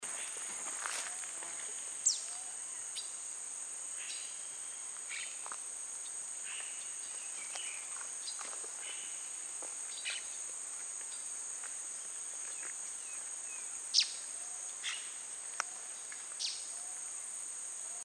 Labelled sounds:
White-banded Swallow (Atticora fasciata)
- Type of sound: flight call
- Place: Sarakreek, Brokopondo, Suriname
- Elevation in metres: 70
- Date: 2017-11-24 17:25